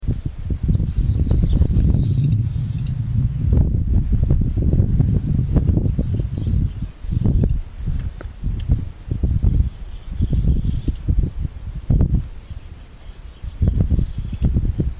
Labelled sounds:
Blue-and-white Swallow (Pygochelidon cyanoleuca)
- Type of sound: song
- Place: Banhado do Maçarico, Rio Grande, Rio Grande do Sul, Brazil
- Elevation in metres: 12
- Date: 2012-08-10 12:00
- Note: In tiny sand forest patch in wetland-grassland mosaic